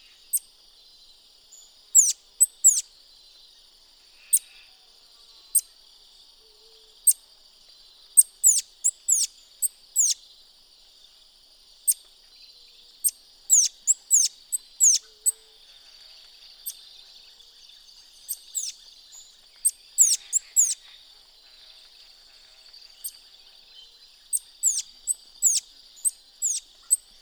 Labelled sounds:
Buff-bellied Tanager (Thlypopsis inornata)
- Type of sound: dawn song